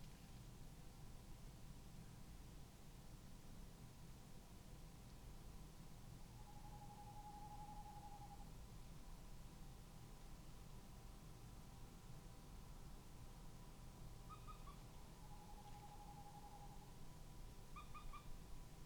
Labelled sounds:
Tawny Owl (Strix aluco)